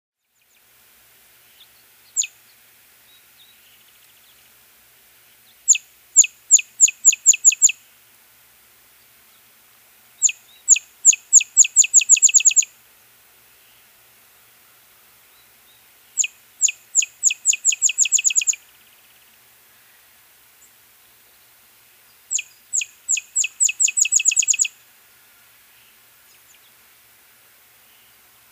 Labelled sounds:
Rufous-winged Sparrow (Peucaea carpalis)
- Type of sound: call, song
- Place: below Madera Canyon, near Green Valley, Pima County, Arizona, United States
- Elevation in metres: 1100
- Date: 2012-08-07 07:22